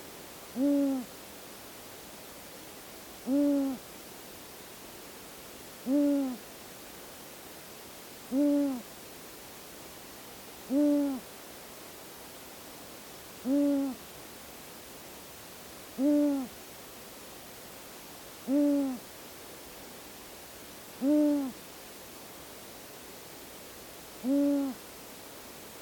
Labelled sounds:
Long-eared Owl (Asio otus)
- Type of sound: song